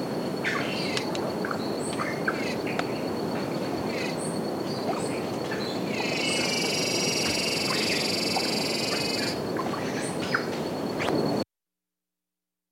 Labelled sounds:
Red-bellied Grackle (Hypopyrrhus pyrohypogaster)